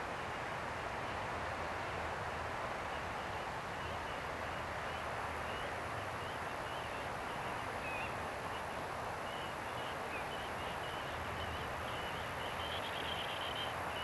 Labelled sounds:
Dunlin (Calidris alpina)
- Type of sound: flight call, nocturnal flight call, song
- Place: Ouessant, Finistère, Bretagne, France
- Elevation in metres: 30
- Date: 2020-08-16 01:00